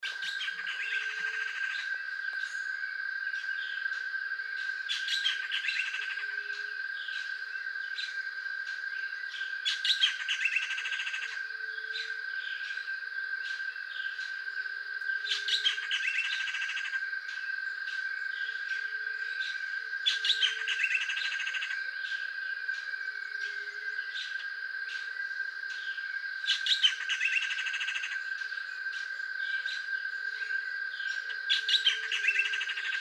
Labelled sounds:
Black-headed Saltator (Saltator atriceps)
- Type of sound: dawn song
- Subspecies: peeti
- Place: Paval, Chiapas, Mexico
- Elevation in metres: 500
- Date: 2015-03-29 06:06
- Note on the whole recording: 2nd recording of two